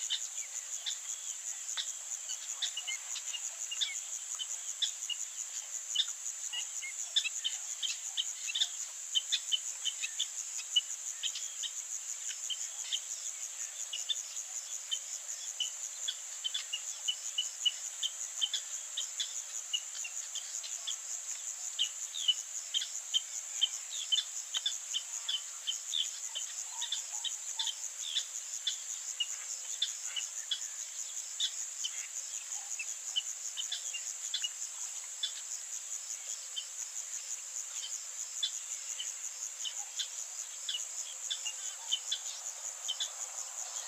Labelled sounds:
Water Rail (Rallus aquaticus)
- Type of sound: call